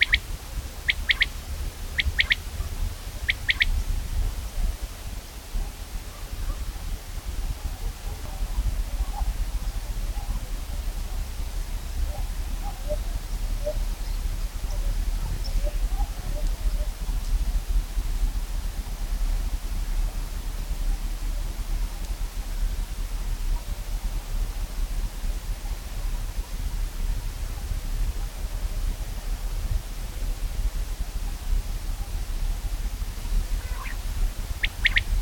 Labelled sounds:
Common Quail (Coturnix coturnix)